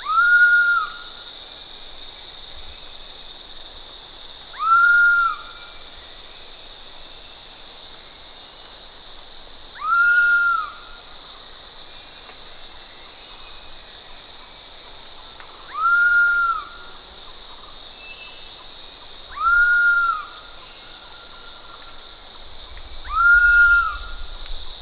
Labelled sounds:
Giant Pitta (Hydrornis caeruleus)
- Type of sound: song